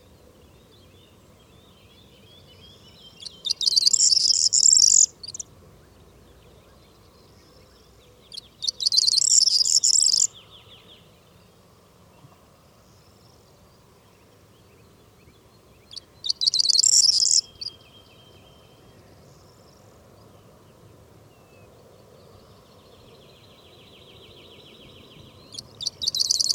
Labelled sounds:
Corn Bunting (Emberiza calandra)
- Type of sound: song